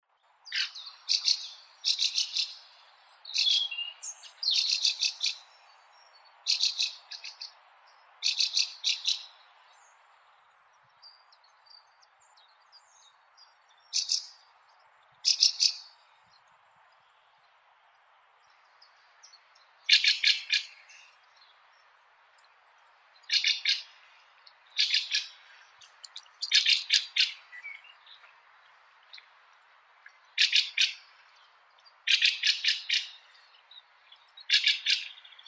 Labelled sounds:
Fieldfare (Turdus pilaris)
- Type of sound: subsong
- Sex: male
- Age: adult
- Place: Hulsel, Reusel-de Mierden, Noord-Brabant, Netherlands
- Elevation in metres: 30
- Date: 2021-04-03 11:30